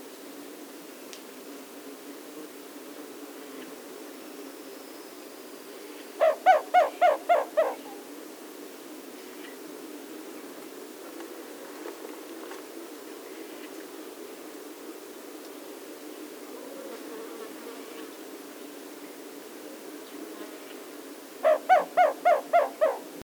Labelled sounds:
White-throated Tapaculo (Scelorchilus albicollis)
- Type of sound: call